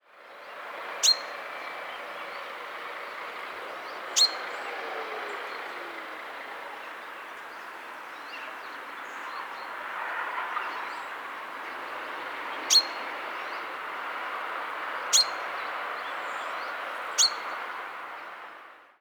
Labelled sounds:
Common Chaffinch (Fringilla coelebs)
- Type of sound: call
- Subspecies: coelebs
- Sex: female
- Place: Cordes-sur-Ciel, Tarn, Occitanie, France
- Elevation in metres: 220
- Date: 2017-02-21 08:10